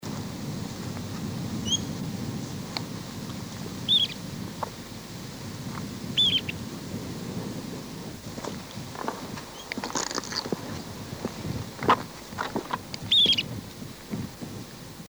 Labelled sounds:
Rufous-chested Plover (Charadrius modestus)
- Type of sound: call
- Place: Santa Cruz: Laguna de los Escarchados, Argentina
- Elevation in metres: 740
- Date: 1984-02-04
- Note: Flush call